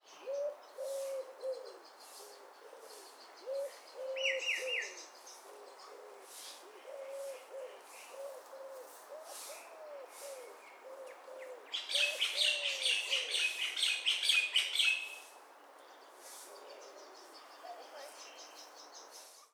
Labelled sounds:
Common Wood Pigeon (Columba palumbus)
- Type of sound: song
- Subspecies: casiotis
- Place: Dushanbe, Nohijahoi tobei çumhurī, Tajikistan
- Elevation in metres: 800
- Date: 2022-06-13 09:00